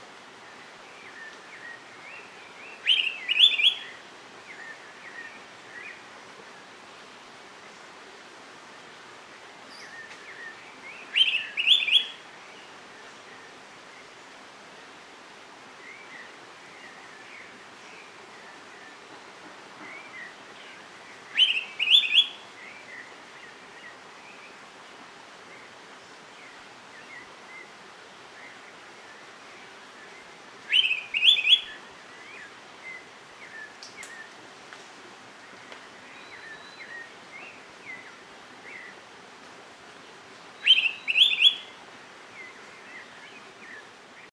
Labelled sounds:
Araripe Manakin (Antilophia bokermanni)
- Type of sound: song